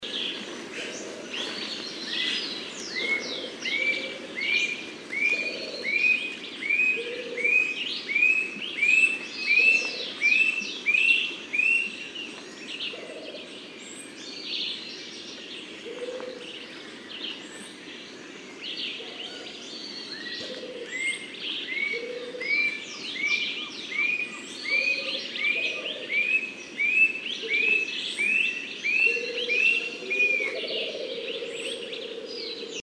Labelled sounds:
Grey-hooded Attila (Attila rufus)
- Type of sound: song
- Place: Parque do Zizo, Sao Paulo state, Brazil
- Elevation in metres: 700
- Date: 2006-11-10 05:30